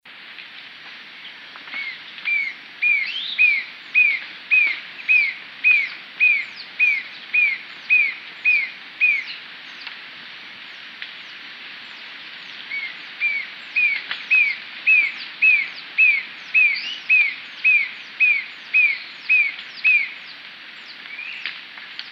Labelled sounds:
Ihering's Antwren (Myrmotherula iheringi)
- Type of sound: song
- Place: Rio Chandless, Parque Estadual Chandless, Manoel Urbano, Acre, Brazil
- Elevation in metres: 190
- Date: 2008-02-25 13:30
- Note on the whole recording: DCB 611-16